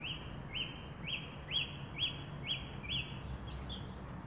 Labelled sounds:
Song Thrush (Turdus philomelos)
- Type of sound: call
- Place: Nice, Alpes-Maritimes, Provence-Alpes-Côte d'Azur, France
- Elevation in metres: 50
- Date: 2019-02-16 11:00
- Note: TALL TREES IN WOOD